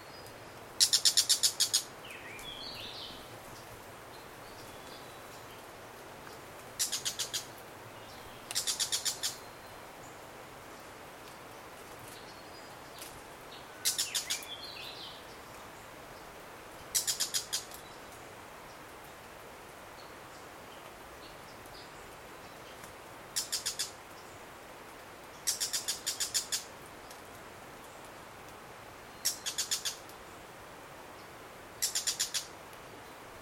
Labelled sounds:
Mountain Shrike (Lanius validirostris)